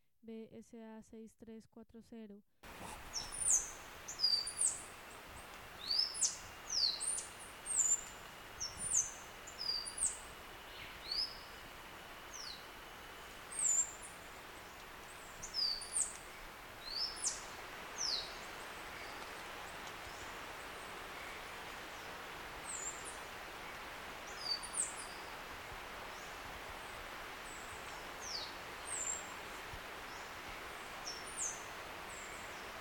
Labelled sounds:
Grey-browed Brushfinch (Arremon assimilis)